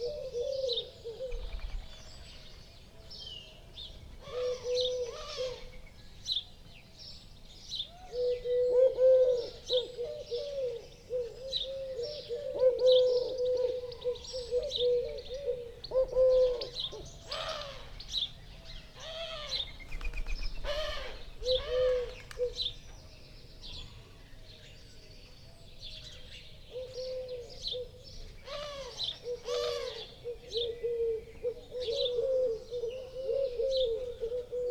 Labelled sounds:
Eurasian Collared Dove (Streptopelia decaocto)